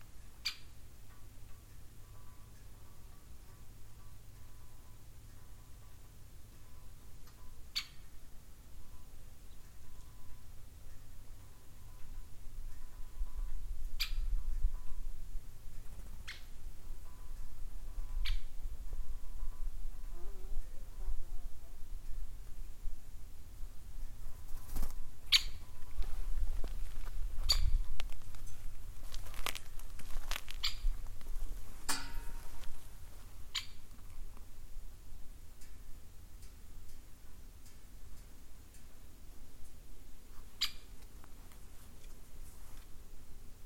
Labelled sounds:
Great Spotted Woodpecker (Dendrocopos major)
- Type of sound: call
- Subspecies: canariensis
- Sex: female
- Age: adult, juvenile
- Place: Ramón Caminero recreational area (La Orotava), Tenerife, Canary Islands, Spain
- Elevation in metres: 1600
- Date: 2020-07-14 10:30
- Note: There were at least a juvenile (recently fledged chick) and an adult female in the same site, calling and recorded in this recording